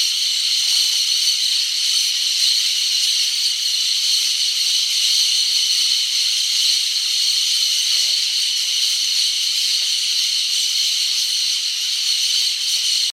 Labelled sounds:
Cobalt-winged Parakeet (Brotogeris cyanoptera)
- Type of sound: call